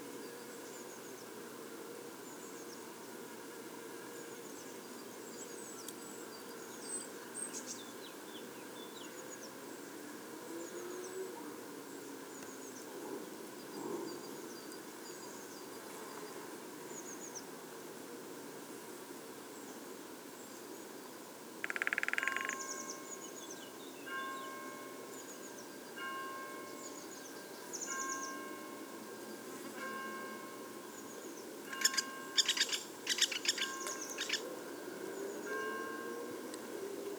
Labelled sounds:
Great Spotted Woodpecker (Dendrocopos major)